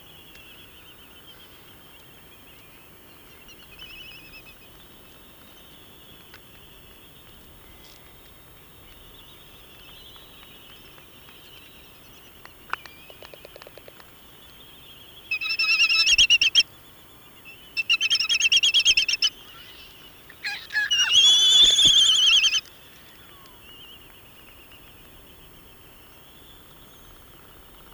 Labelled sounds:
Laysan Albatross (Phoebastria immutabilis)
- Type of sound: call